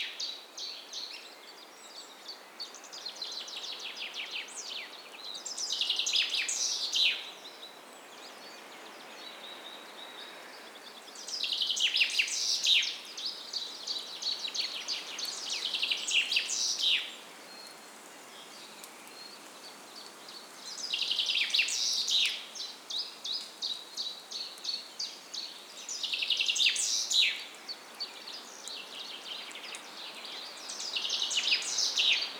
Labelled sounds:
Common Chaffinch (Fringilla coelebs)
- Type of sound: song